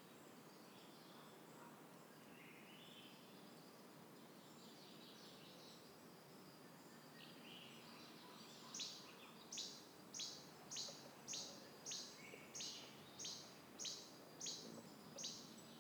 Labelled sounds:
Least Flycatcher (Empidonax minimus)
- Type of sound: song